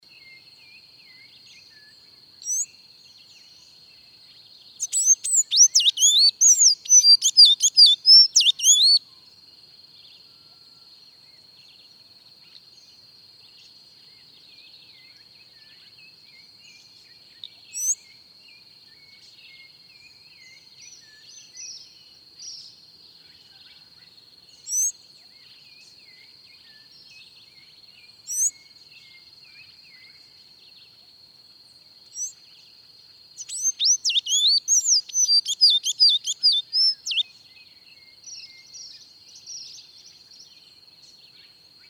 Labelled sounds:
Sayaca Tanager (Thraupis sayaca)
- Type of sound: call, song
- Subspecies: sayaca
- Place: Ubatuba, SP. Fazenda Angelim, Brazil
- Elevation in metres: 30
- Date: 2001-09-25 06:04
- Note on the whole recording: Open area in coastal forest. Vocalizing on top of a 20 m high bare tree